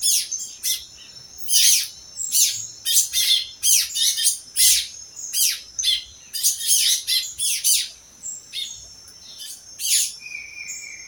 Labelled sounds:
Crimson-backed Tanager (Ramphocelus dimidiatus)
- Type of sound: call